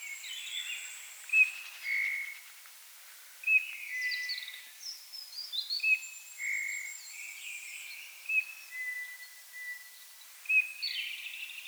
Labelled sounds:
Eurasian Bullfinch (Pyrrhula pyrrhula)